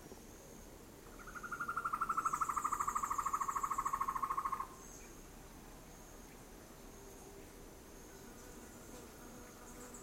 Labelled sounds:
Masked Antpitta (Hylopezus auricularis)
- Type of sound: song